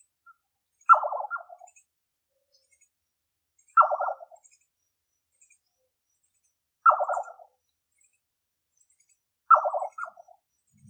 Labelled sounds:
Jerdon's Nightjar (Caprimulgus atripennis)
- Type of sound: call